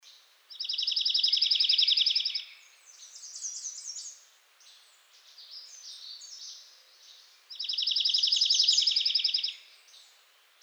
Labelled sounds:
Dark-eyed Junco (Junco hyemalis)
- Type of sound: song
- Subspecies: cismontanus
- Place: Beatton Provincial Park, British Columbia, Canada
- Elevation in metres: 700
- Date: 2014-06-18 06:50